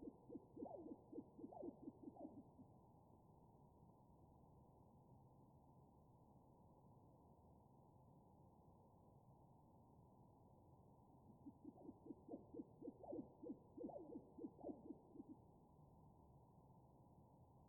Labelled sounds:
Mottled Owl (Strix virgata)